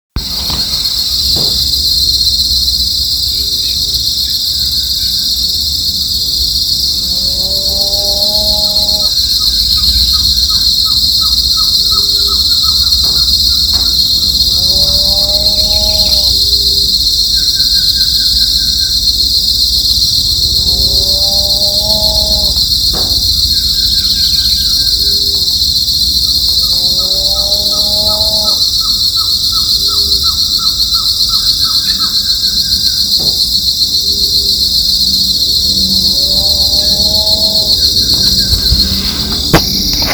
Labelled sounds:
Rufescent Tiger Heron (Tigrisoma lineatum)
- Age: adult
- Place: Parque Nacional Iguazú (Ruta 101), Argentina
- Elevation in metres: 240
- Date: 2022-08-13 10:30
- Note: Bañado, valle de inundación de un arroyo con vegetación acuática y algunos árboles muertos. La vocalización se destaca similar a un mugido